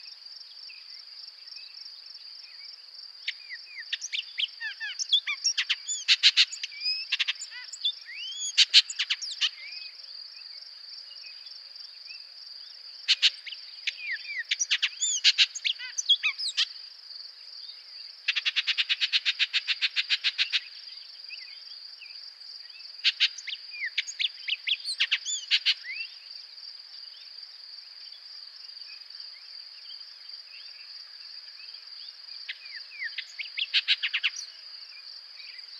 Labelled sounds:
Bullock's Oriole (Icterus bullockii)